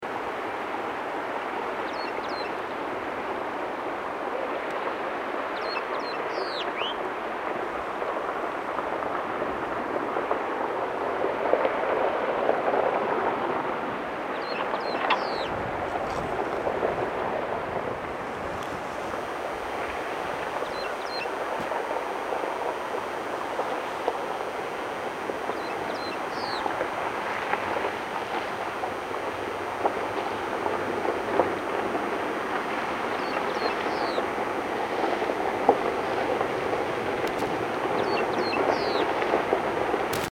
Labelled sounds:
Long-tailed Meadowlark (Leistes loyca)
- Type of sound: song
- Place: El Chaltén, Lago Argentino Department, Santa Cruz, Argentina
- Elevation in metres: 420
- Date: 2020-01-06 17:00